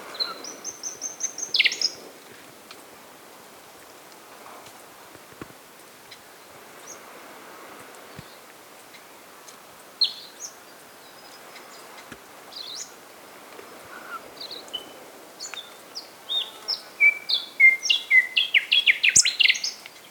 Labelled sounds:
Noisy Scrubbird (Atrichornis clamosus)